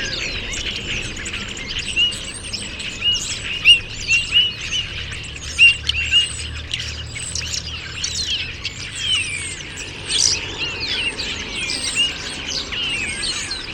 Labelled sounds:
Common Starling (Sturnus vulgaris)
- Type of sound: song